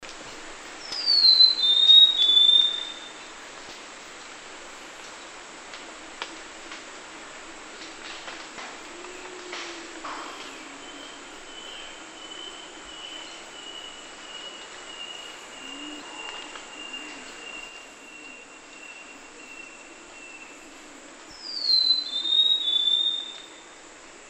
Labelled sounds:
Rufous-backed Fantail (Rhipidura rufidorsa)
- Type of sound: song
- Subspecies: rufidorsa
- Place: Kwatu Lodge (clearing location), Ketu River (Elevala River tributary), Western Province, Papua New Guinea
- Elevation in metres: 40
- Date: 2015-07-26 10:19